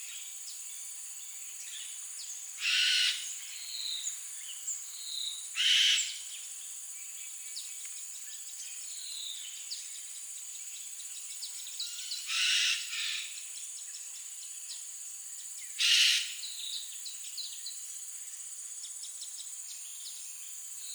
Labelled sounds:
Crested Honey Buzzard (Pernis ptilorhynchus)
- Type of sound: call